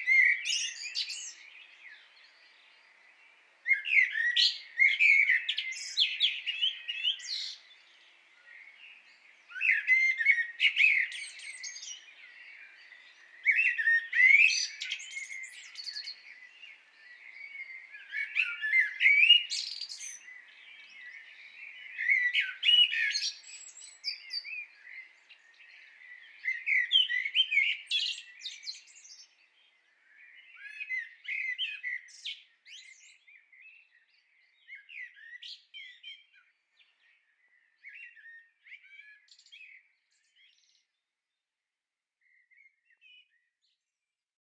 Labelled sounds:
Common Blackbird (Turdus merula)
- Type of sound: song